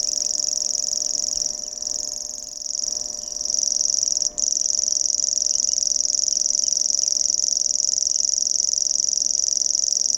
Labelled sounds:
Common Grasshopper Warbler (Locustella naevia)
- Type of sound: song